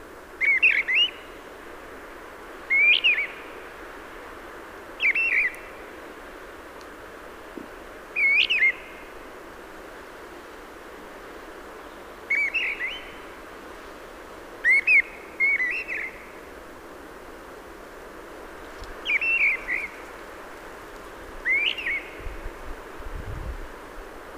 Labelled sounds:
Mistle Thrush (Turdus viscivorus)
- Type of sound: song